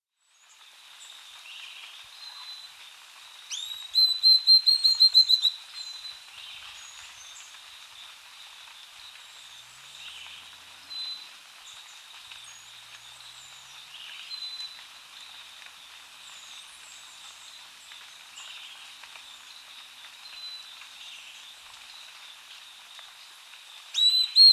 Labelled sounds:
Barred Becard (Pachyramphus versicolor)
- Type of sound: song
- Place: Abra Patricia road, San Martín, Peru
- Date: 2007-12-29 07:45
- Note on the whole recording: ID certainty 100%. (Archiv. tape 523 side A track 88 seq. A)